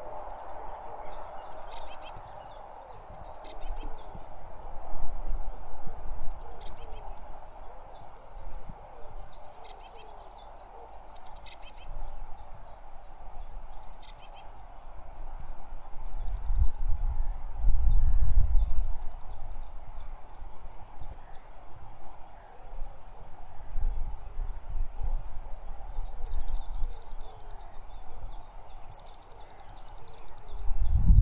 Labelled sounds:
Eurasian Blue Tit (Cyanistes caeruleus)
- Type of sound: song